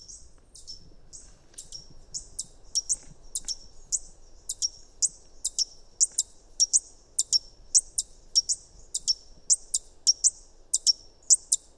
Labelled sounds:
Mexican Violetear (Colibri thalassinus)
- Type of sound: song
- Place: Volcan Nieve, Jalisco, Mexico
- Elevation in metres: 3000
- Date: 2017-01-08 09:00